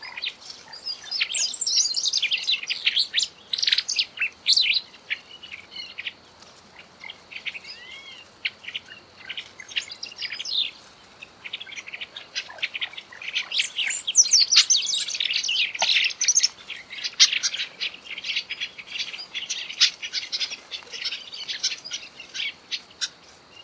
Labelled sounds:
Shiny Cowbird (Molothrus bonariensis)
- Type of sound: song
- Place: Setor Samambaia, mata seca, perto da UFG-Agronomia, Goiânia-Goiás, Brazil
- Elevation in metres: 750
- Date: 2020-07-07 9:22